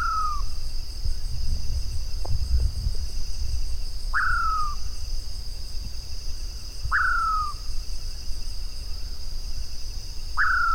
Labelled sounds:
Ocellated Poorwill (Nyctiphrynus ocellatus)
- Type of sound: song